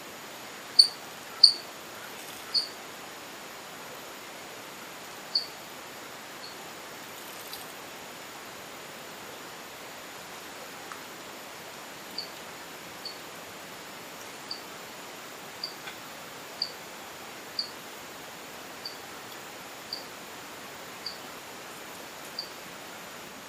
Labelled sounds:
Scissor-tailed Nightjar (Hydropsalis torquata)
- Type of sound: call
- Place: Santa Rita do Novo Destino, Goiás, Chácara Jayrson, Brazil
- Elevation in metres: 500
- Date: 2022-05-04 5:26